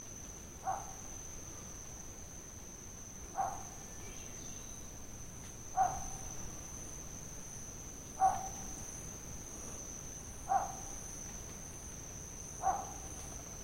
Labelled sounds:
Golden Fruit Dove (Ptilinopus luteovirens)
- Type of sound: song
- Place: Nakobelevu, Fiji
- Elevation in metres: 300
- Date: 2010-10-02
- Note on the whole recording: Both yap and 'squelch'